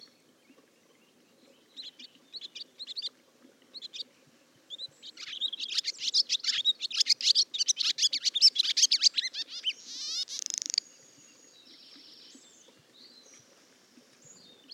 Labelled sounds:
Barn Swallow (Hirundo rustica)
- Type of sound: song
- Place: Derrynafinnia, County Cork, Ireland
- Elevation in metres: 10
- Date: 2021-05-01 07:00